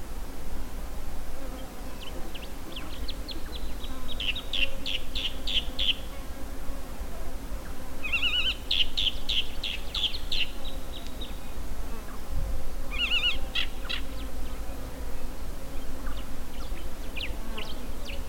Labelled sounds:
Chalk-browed Mockingbird (Mimus saturninus)
- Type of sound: song